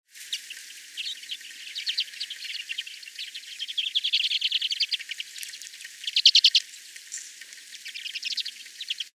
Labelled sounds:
Common Redpoll (Acanthis flammea)
- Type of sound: call
- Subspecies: flammea
- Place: Rivnens'ka oblast, Ukraine
- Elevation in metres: 180
- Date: 2018-12-27 11:00
- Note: About 45 birds and 1/3 Acanthis hornemanni - staying for at list 2 days